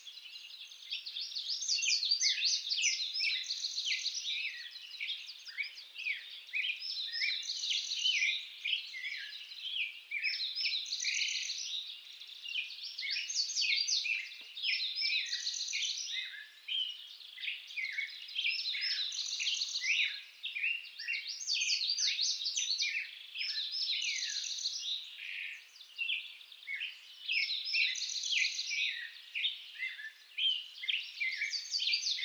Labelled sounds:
Red-faced Warbler (Cardellina rubrifrons)